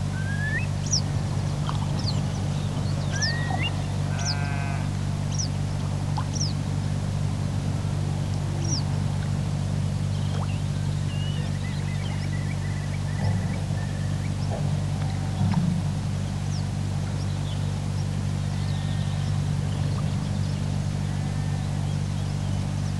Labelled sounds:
Western Yellow Wagtail (Motacilla flava)
- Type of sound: flight call